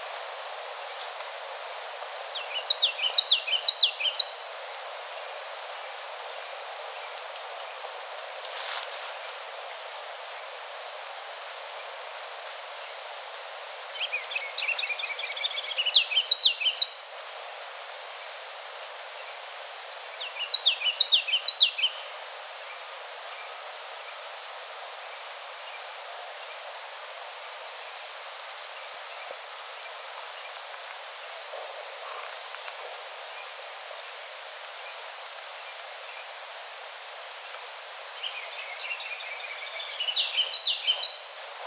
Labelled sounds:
Ruby-crowned Kinglet (Corthylio calendula)
- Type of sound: song